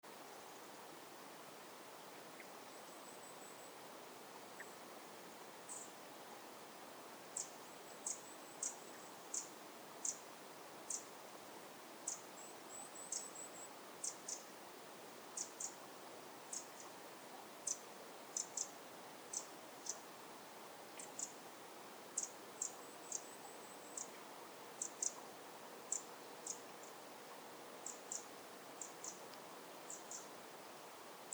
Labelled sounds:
Eurasian Wren (Troglodytes troglodytes)
- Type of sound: call
- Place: Bobingen / Schwettinger -in Bayern, Germany
- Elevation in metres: 516
- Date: 2018-11-09